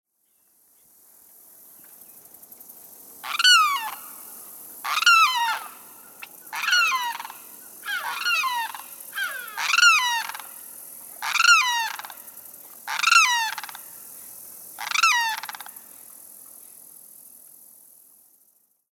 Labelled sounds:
Limpkin (Aramus guarauna)
- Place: Gainesville, Alachua County, Florida, United States
- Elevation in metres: 30
- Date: 2022-08-07 19:01